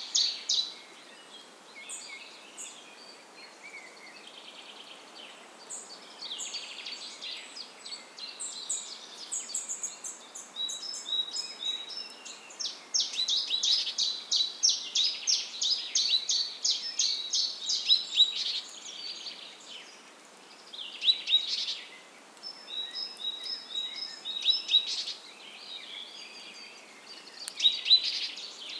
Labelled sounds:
Common Chiffchaff (Phylloscopus collybita)
- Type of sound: song